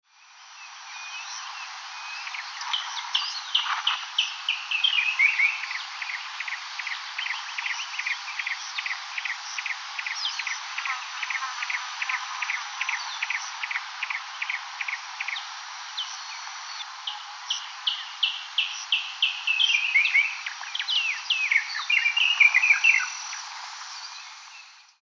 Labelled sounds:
Moustached Grass Warbler (Melocichla mentalis)
- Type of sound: song
- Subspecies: amauroura
- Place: Del Monte Estate (south), Thika, Kenya
- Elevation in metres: 1350
- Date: 2014-11-11 11:20